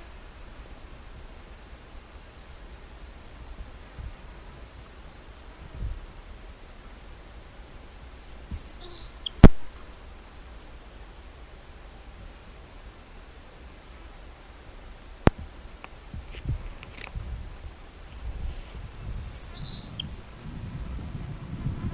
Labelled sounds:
Grassland Sparrow (Ammodramus humeralis)
- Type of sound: song